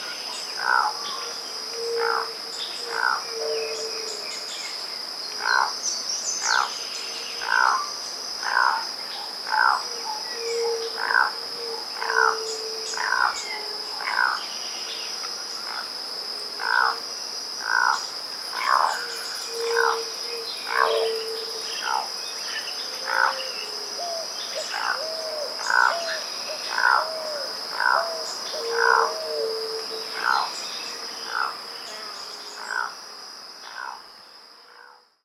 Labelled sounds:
Spot-billed Toucanet (Selenidera maculirostris)